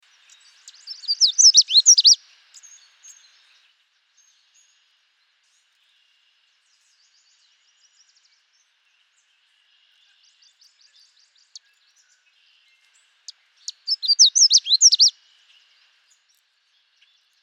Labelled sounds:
Canada Warbler (Cardellina canadensis)
- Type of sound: song
- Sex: male
- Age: adult
- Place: Magee Marsh - boardwalk, Lucas County, Ohio, United States
- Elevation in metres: 170
- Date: 2023-05-15 07:39
- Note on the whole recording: song from a migrant low in shrubbery